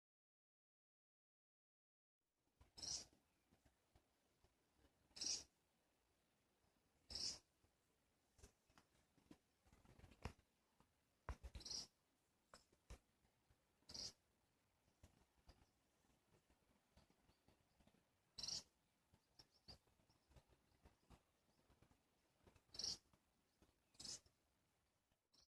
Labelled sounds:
Golden Parrotbill (Suthora verreauxi)
- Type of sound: call, flight call
- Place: Taiwan, Miaoli County, Taiwan Province
- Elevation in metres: 2100
- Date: 2019-08-18 04:30